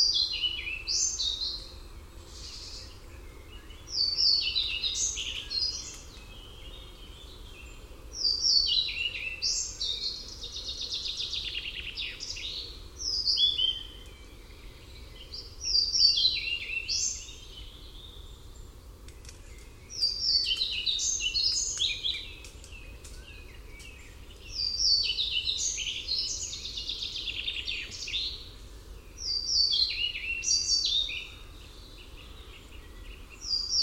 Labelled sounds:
European Pied Flycatcher (Ficedula hypoleuca)
- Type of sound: song